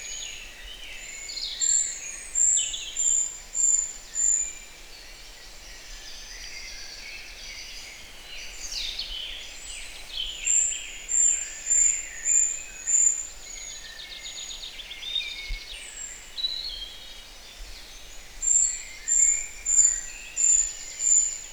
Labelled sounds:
Eurasian Treecreeper (Certhia familiaris)
- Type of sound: dawn song